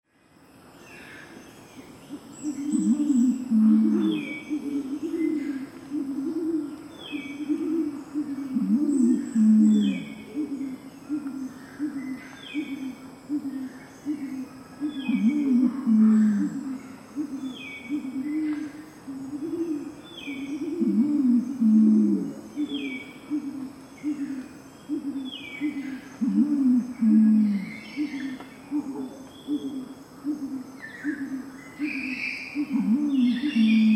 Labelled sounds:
Pinon's Imperial Pigeon (Ducula pinon)
- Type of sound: song
- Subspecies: jobiensis
- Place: Wario-Wogamush Plains, East Sepik Province, Papua New Guinea
- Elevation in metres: 60
- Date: 2011-03-02 09:00
- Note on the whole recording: The deeper, swinging foreground notes. Ducula zoeae laughing in the background